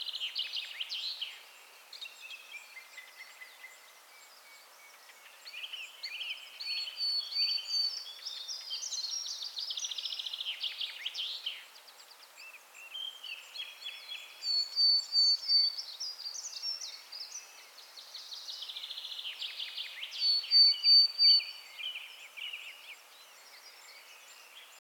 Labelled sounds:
Willow Tit (Poecile montanus)
- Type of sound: song